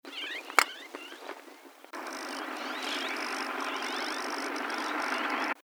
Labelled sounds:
Sykes's Lark (Galerida deva)
- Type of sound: flight call
- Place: west of Bhuj, Kutch, Gujarat (approx location), India
- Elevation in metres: 170
- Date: 2013-01-30 09:15
- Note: Two very short cuts of birds in flight spliced together